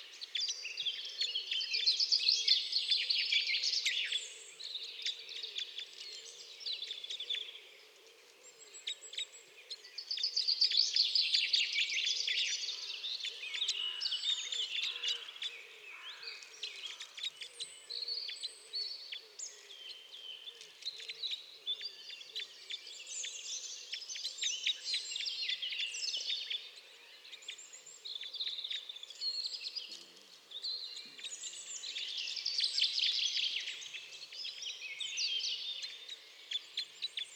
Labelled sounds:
Red Crossbill (Loxia curvirostra)